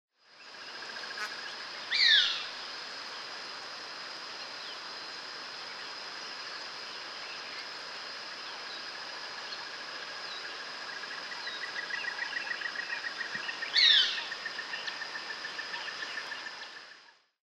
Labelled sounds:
Shikra (Accipiter badius)
- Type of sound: call
- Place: Chiengi-Kaputa road, Luapula province, Zambia
- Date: 2016-09-20 08:30